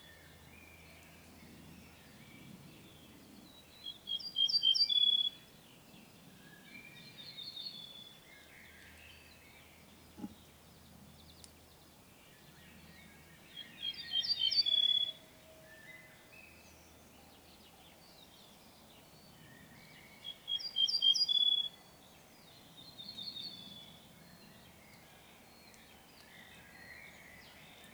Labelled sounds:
Ortolan Bunting (Emberiza hortulana)
- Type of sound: song